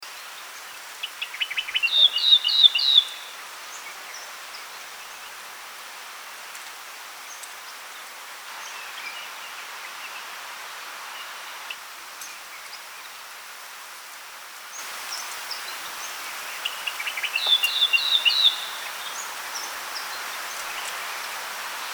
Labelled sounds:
African Yellow Warbler (Iduna natalensis)
- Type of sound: call
- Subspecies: major
- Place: Malawi, Nyika NP, Acacia stand, Northern Region
- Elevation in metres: 1900
- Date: 2015-11-30 12:10